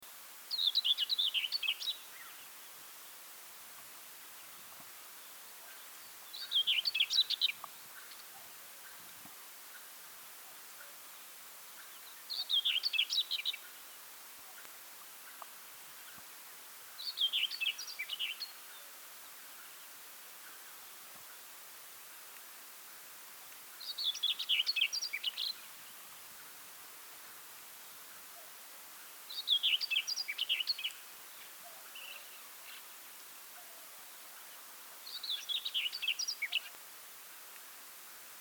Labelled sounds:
Common Whitethroat (Curruca communis)
- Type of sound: song
- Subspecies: rubicola
- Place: Khustain Nuruu National Park, Argalant, Töv, Mongolia
- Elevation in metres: 1600
- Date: 2017-06-05 04:25